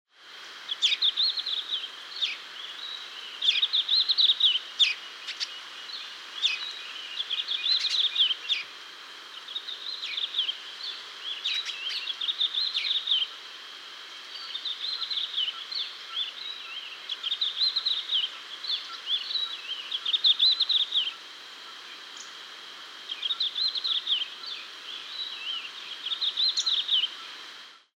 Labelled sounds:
Red-capped Crombec (Sylvietta ruficapilla)